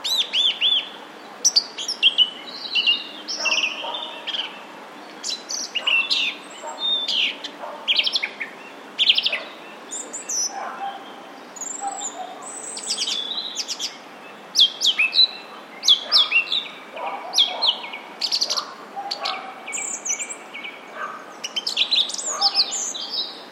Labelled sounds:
Song Thrush (Turdus philomelos)
- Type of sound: song